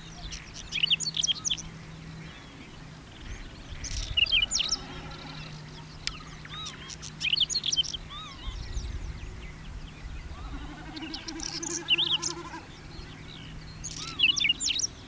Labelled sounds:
Whinchat (Saxicola rubetra)
- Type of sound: song